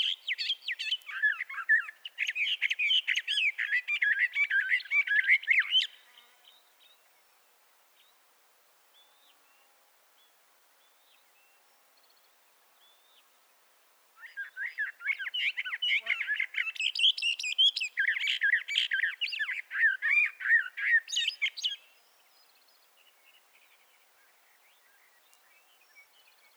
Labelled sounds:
Bendire's Thrasher (Toxostoma bendirei)
- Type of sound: song